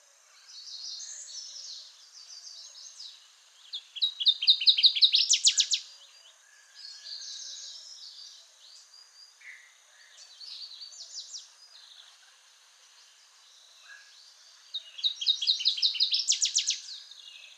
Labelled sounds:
Northern Waterthrush (Parkesia noveboracensis)